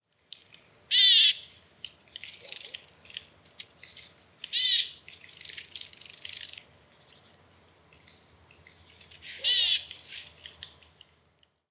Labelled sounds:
Willow Tit (Poecile montanus)
- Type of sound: call
- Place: Kåddis, Umeå, Västerbottens län, Sweden
- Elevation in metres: 60
- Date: 2022-10-24 09:00